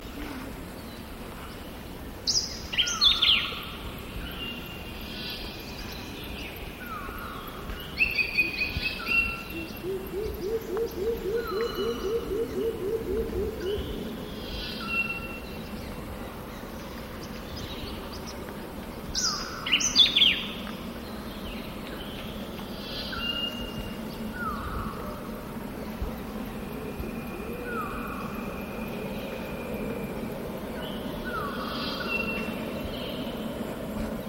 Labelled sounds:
Lemon-bellied Flyrobin (Microeca flavigaster)
- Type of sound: song
- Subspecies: tarara
- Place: Amamapare, Freeport, Papua, Indonesia
- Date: 2002-04-19 06:58